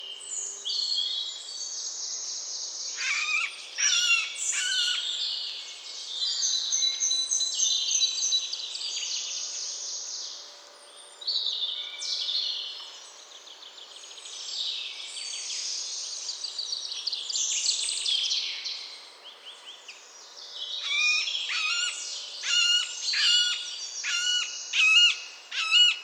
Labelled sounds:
Middle Spotted Woodpecker (Dendrocoptes medius)
- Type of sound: song
- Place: Ville-d'Avray, Hauts-de-Seine, Île-de-France, France
- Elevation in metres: 130
- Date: 2020-03-19 06:30